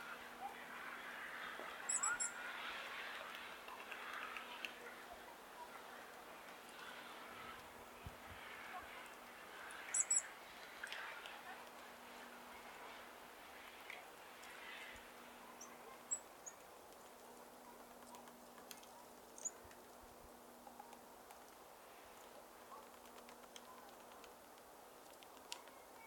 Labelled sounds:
Willow Tit (Poecile montanus)
- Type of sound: alarm call, call
- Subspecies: montanus
- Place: Saas-Almagell, Visp, Wallis, Switzerland
- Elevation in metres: 1800
- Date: 2024-02-12 12:20